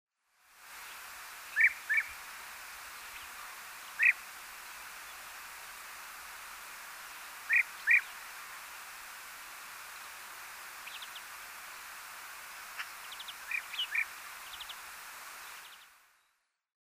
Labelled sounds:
European Bee-eater (Merops apiaster)
- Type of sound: Call
- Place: Huesca, Spain
- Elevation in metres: 475
- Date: 2012-07-17 9:30